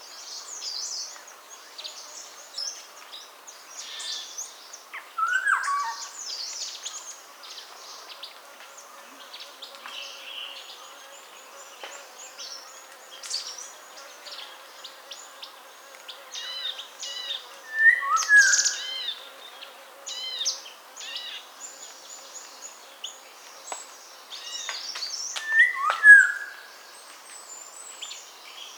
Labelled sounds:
Maroon Oriole (Oriolus traillii)
- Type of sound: song